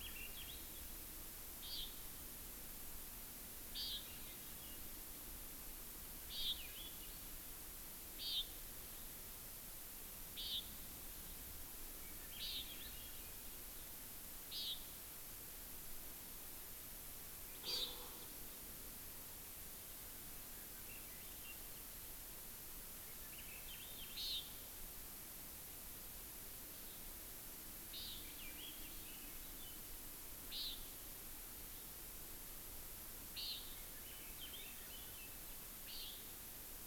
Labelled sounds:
Common Nighthawk (Chordeiles minor)